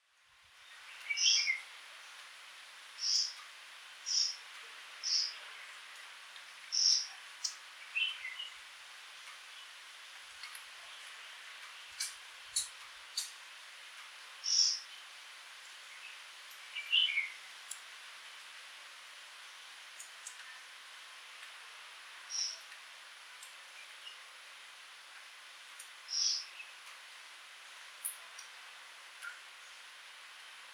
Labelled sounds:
Taiga Flycatcher (Ficedula albicilla)
- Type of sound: call
- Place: Ban Vatnak, Vientiane Prefecture, Laos
- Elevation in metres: 180
- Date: 2021-09-26 15:30
- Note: Migrant in urban garden